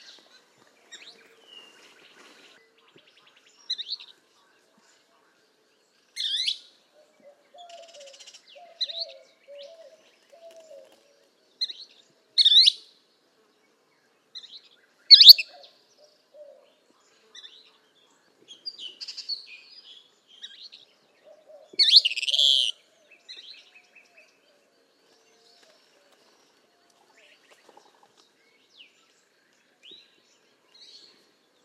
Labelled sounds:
Thick-billed Kingbird (Tyrannus crassirostris)
- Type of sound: call